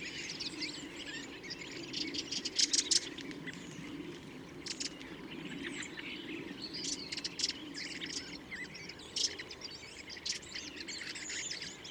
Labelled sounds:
Redwing (Turdus iliacus)